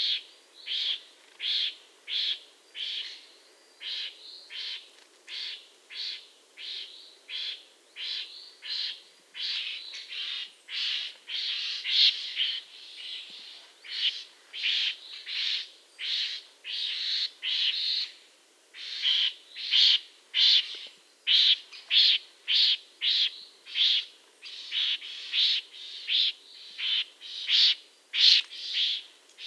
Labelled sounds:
Corsican Nuthatch (Sitta whiteheadi)